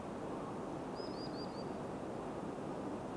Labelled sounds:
Common Sandpiper (Actitis hypoleucos)
- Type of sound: call, flight call, nocturnal flight call
- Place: Filey, North Yorkshire, England, United Kingdom
- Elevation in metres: 50
- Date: 2023-05-05 23:11